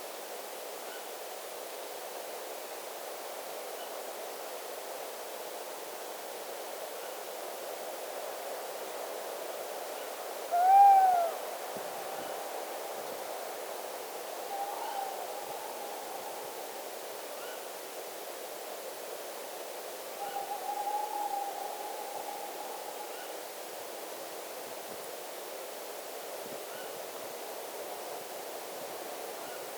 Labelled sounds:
Tawny Owl (Strix aluco)